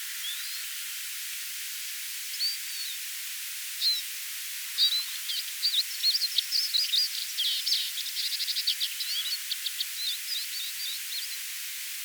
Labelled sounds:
Eurasian Siskin (Spinus spinus)
- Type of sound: song
- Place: Baikal Ringing Station, Tankhoy, Irkutsk, Russian Federation
- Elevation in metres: 440
- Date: 2018-06-09 07:45